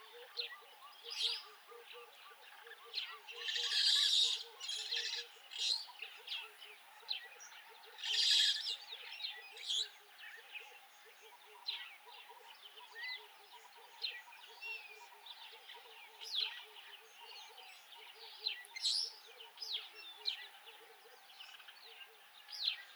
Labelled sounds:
Senegal Parrot (Poicephalus senegalus)
- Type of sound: call